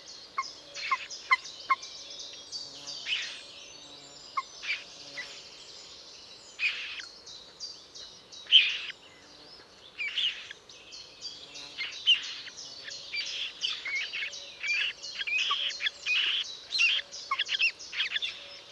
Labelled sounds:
Common Moorhen (Gallinula chloropus)
- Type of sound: call